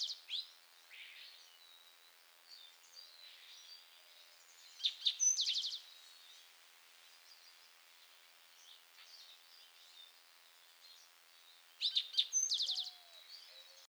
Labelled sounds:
Spotted Towhee (Pipilo maculatus)
- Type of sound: song